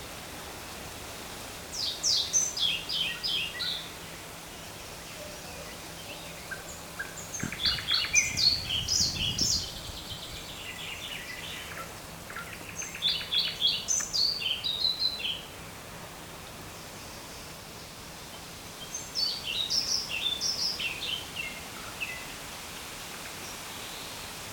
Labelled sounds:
European Pied Flycatcher (Ficedula hypoleuca)
- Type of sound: song